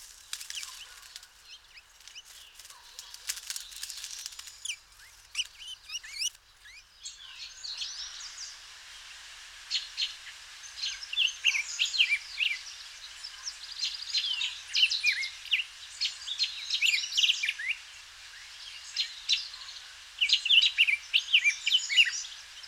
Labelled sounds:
Black-headed Grosbeak (Pheucticus melanocephalus)
- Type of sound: song